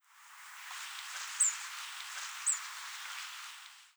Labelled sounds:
Olive-backed Pipit (Anthus hodgsoni)
- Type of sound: flight call
- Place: Lampedusa, Libero consorzio comunale di Agrigento, Sicilia, Italy
- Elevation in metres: 10
- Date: 2022-10-29 07:31